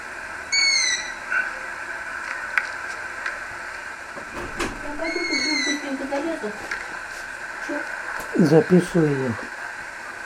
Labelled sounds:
Long-eared Owl (Asio otus)
- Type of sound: begging call